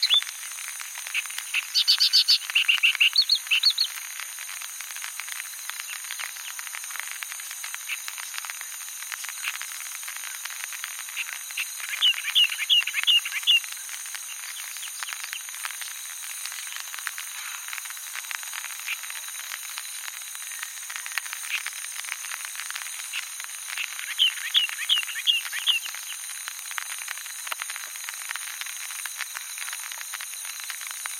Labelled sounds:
Australian Reed Warbler (Acrocephalus australis)
- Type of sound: call
- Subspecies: sumbae
- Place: New Britain, West New Britain Province, Papua New Guinea
- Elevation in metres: 20
- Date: 2019-09-15 16:15
- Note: Calls from several individuals in dense grass